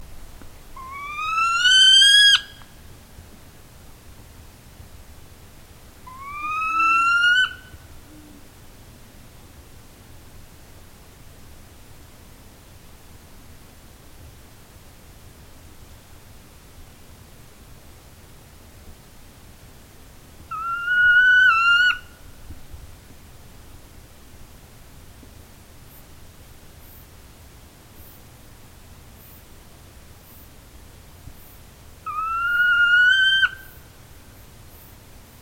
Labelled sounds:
Northern Saw-whet Owl (Aegolius acadicus)
- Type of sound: alarm call, call
- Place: Angeles National Forest, Angeles Crest Highway mile 44.0, Los Angeles County, California, United States
- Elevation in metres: 1500
- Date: 2017-11-03 22:25
- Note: Loud "whining" calls, also called "screams" by some authors. Recorded at a range of about 5 meters while the bird was perched in a canyon live oak. Equipment: Sony PCM-M10 recorder and a Sennheiser ME67 microphone. Edits: trimmed and normalized to -3 dB